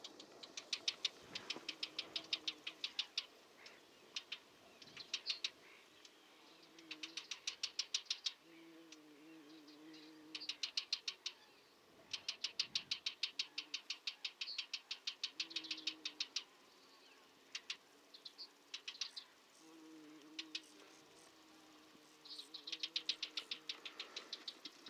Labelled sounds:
Barred Warbler (Curruca nisoria)
- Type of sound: alarm call
- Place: Türju, Saaremaa Parish, Saare maakond, Estonia
- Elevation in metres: 0
- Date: 2020-07-10 10:00